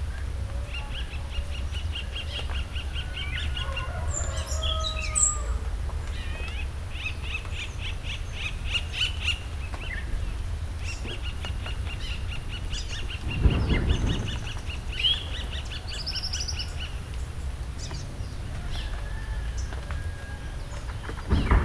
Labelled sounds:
Roadside Hawk (Rupornis magnirostris)
- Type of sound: song